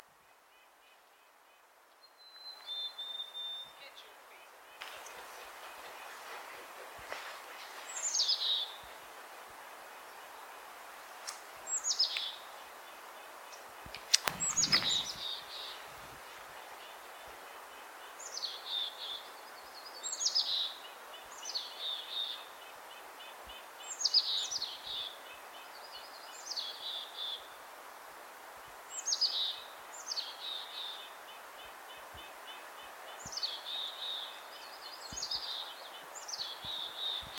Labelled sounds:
Mountain Chickadee (Poecile gambeli)
- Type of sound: song
- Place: Trail of 100 Giants, Tulare County, California, United States
- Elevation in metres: 1900
- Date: 2017-05-14 15:30